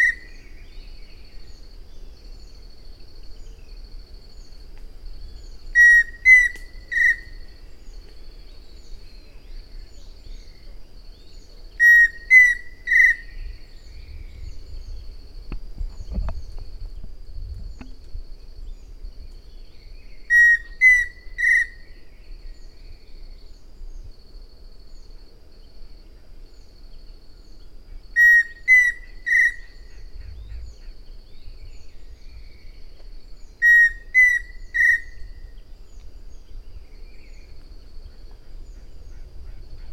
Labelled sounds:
Pheasant Cuckoo (Dromococcyx phasianellus)
- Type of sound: song